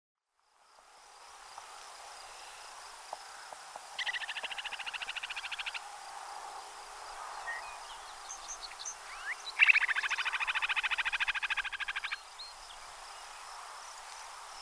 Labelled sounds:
Upland Sandpiper (Bartramia longicauda)
- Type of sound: alarm call, flight call
- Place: Kennebunk Plains Preserve, York County, Maine, United States
- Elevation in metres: 40
- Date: 2006-07-10 07:00